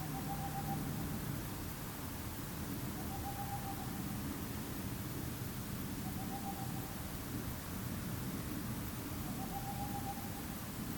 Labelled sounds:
Boreal Owl (Aegolius funereus)
- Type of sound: song